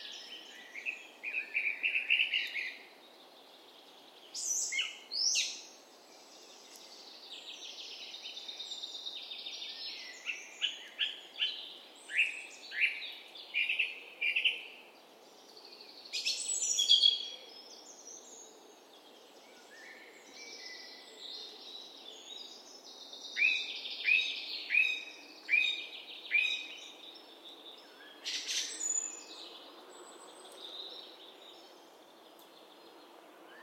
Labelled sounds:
Song Thrush (Turdus philomelos)
- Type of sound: song